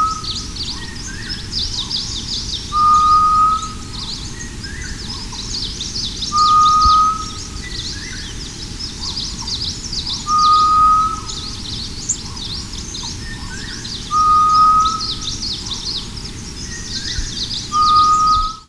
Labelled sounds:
Rufous-throated Partridge (Arborophila rufogularis)
- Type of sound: song